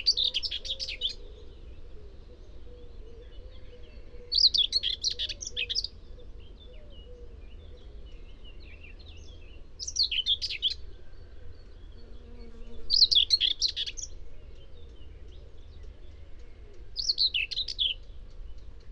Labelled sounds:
Common Whitethroat (Curruca communis)
- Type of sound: song